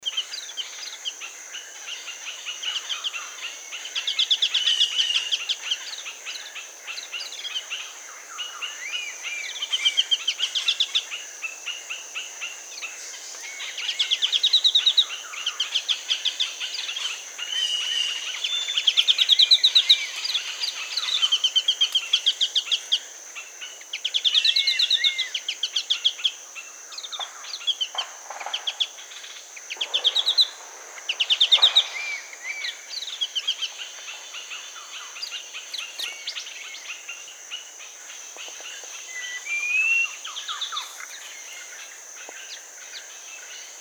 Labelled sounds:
Scaly-crowned Babbler (Malacopteron cinereum)
- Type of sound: call, song
- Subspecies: indochinense
- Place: Cát Tiên National Park, Tân Phú, Dong Nai, Vietnam
- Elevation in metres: 140
- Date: 2014-03-14 09:37